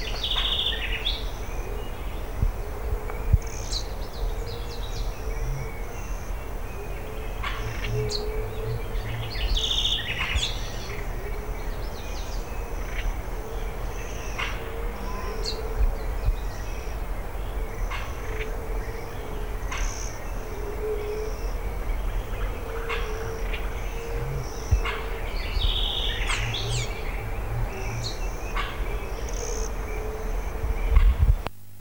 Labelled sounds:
House Wren (Troglodytes aedon)
- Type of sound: song